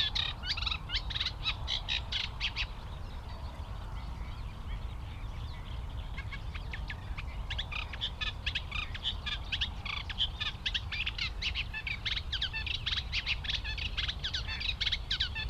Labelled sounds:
Eurasian Reed Warbler (Acrocephalus scirpaceus)
- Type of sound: song